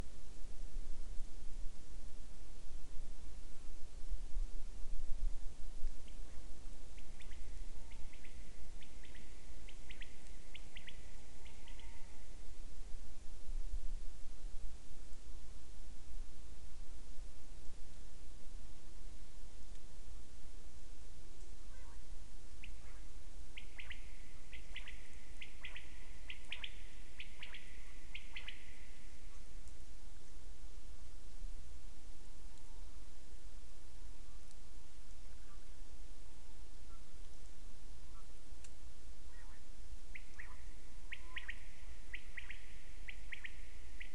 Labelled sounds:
Common Quail (Coturnix coturnix)
- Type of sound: nocturnal flight call, song
- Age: adult
- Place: Bishops Wood, near Chipnall, Shropshire/Staffordshire, England, United Kingdom
- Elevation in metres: 140
- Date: 2021-05-16 22:00